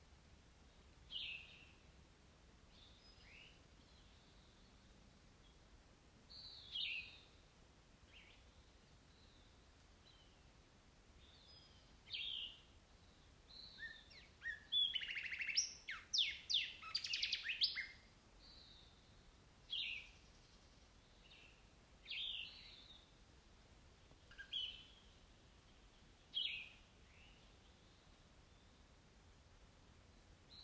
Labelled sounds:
Sinaloa Wren (Thryophilus sinaloa)
- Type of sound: call, song
- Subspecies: cinereus
- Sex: female
- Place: Huachuca Canyon, Cochise County, Arizona, United States
- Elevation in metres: 1800
- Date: 2018-08-08 09:00
- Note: Continued monitoring of an ad. female Sinaloa Wren in upper Huachuca Canyon, Cochise County, Arizona, USA. First, this ad. female bursts into song just before she leaves her nest, then gives several "ratchet" calls as she exits and heads into the brush to forage. This individual flew into and out of a woven purse- or basket-like nest. Detailed notes were recorded concerning time in/out of nest, foraging strategy, prey items, vocalizations, etc. No deliveries of food, nesting materials, or anything else observed coming from or going to the nest. Only one bird, an apparent female, appears to be present